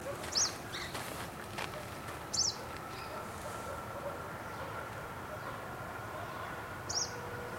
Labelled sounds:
Brooks's Leaf Warbler (Phylloscopus subviridis)
- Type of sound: call
- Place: Sultanpur National Park, India
- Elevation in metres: 220
- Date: 2019-01-27 07:35